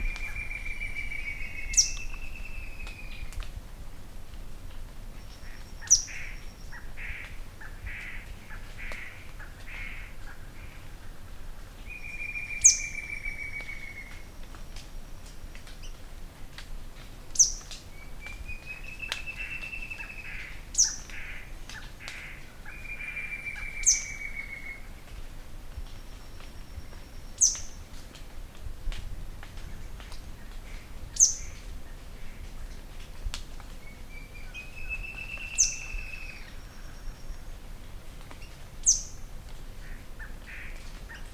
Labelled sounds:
Ornate Stipplethroat (Epinecrophylla ornata)
- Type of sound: call, song
- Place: Canaã dos Carajás, State of Pará, Brazil
- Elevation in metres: 600
- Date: 2022-03-19 07:30